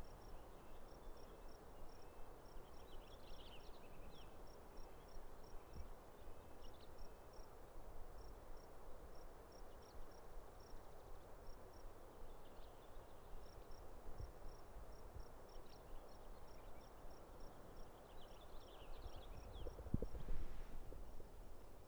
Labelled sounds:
Cassin's Finch (Haemorhous cassinii)
- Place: Florence, Ravalli County, Montana, United States
- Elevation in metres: 1200
- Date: 2021-05-11 13:00